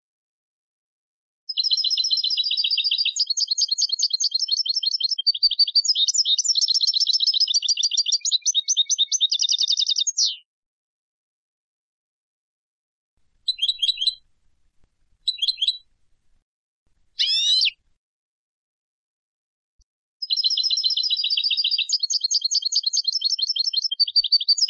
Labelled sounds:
European Goldfinch (Carduelis carduelis)
- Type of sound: song